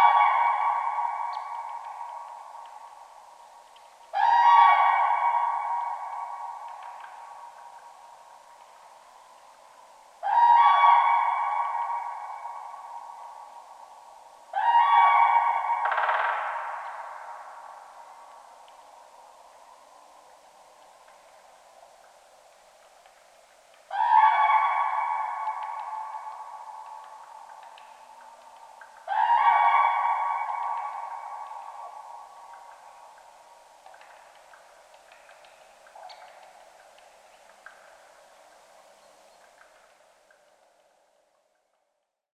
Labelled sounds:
Common Crane (Grus grus)